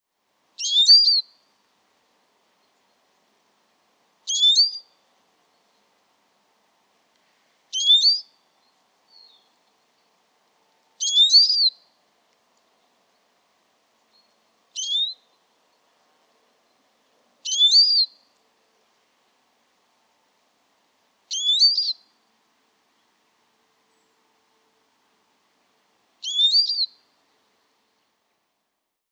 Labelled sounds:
Eurasian Siskin (Spinus spinus)
- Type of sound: call
- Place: Djäkneböle, Umeå, Västerbottens län, Sweden
- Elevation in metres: 40
- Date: 2021-08-28 18:00